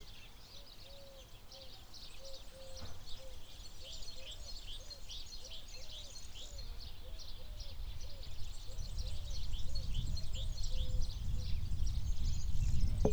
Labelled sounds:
Eurasian Collared Dove (Streptopelia decaocto)
- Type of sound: song
- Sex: male
- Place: Herdade do Zambujal, Portugal
- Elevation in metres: 10
- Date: 2023-03-19 11:04